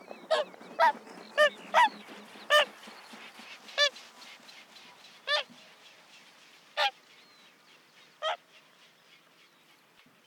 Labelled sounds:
Whooper Swan (Cygnus cygnus)
- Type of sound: call
- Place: Asköviken, Västerås, Sweden
- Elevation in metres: 10
- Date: 2016-05-08 05:54
- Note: Calls from a small group of swans flying low over the wetland